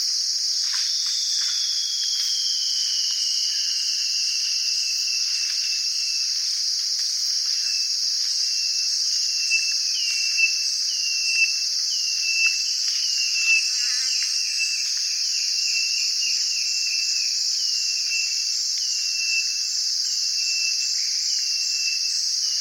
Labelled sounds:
Yellow-breasted Tailorbird (Orthotomus samarensis)
- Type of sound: song
- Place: Rajah Sikatuna NP, Bohol, Philippines
- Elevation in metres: 380
- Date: 2016-05-20 08:30
- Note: full introduction of song, stopped before natural end of song